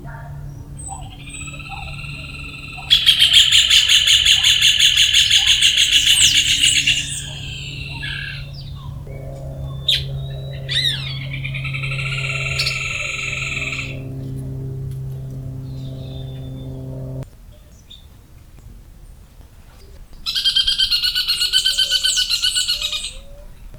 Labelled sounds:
Rufous Hornero (Furnarius rufus)
- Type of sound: song
- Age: adult
- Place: Pedra Branca do Amapari, State of Amapá, Brazil
- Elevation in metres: 190
- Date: 2023-06-24 11:20
- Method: in the hand